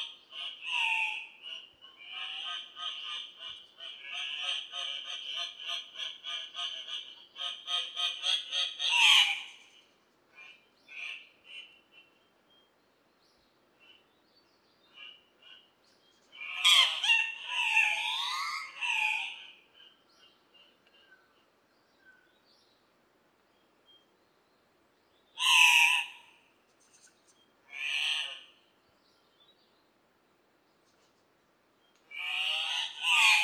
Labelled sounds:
Andean Cock-of-the-rock (Rupicola peruvianus)